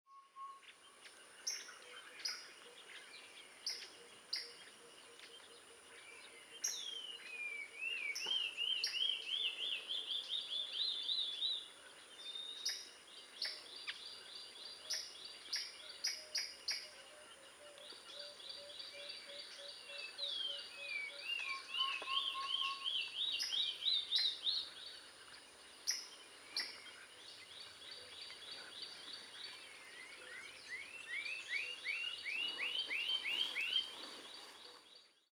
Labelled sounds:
Western Bluebill (Spermophaga haematina)
- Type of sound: song
- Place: Kakum NP, Ghana
- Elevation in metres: 140
- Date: 2017-11-06 11:10